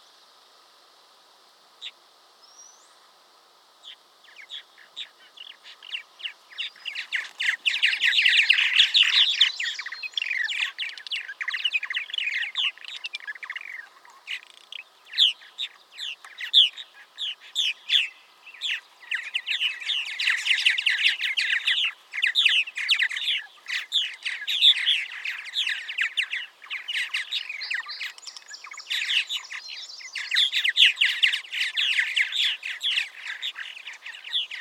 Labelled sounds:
Purple Martin (Progne subis)